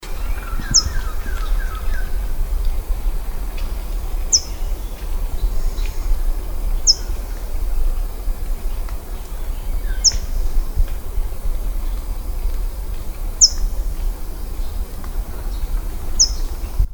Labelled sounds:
Mountain Myzomela (Myzomela adolphinae)
- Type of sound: call
- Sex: male
- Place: Rondon Ridge, Mount Hagen, Dei District, Western Highlands Province, Papua New Guinea
- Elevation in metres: 1600
- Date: 2007-07-01 07:19
- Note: One male